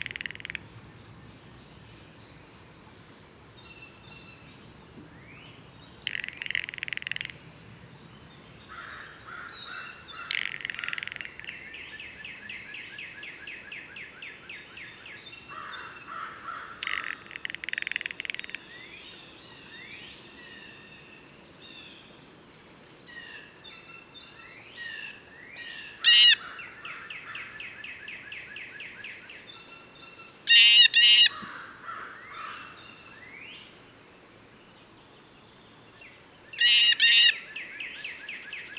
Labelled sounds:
Blue Jay (Cyanocitta cristata)
- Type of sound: Call